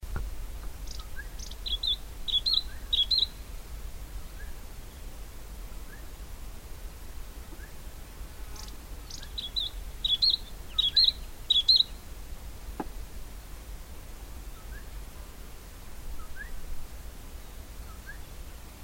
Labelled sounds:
Long-billed Crombec (Sylvietta rufescens)
- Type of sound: call
- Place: Graaff-Reinet, Western District, Eastern Cape, South Africa
- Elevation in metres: 950
- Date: 2017-01-25 17:30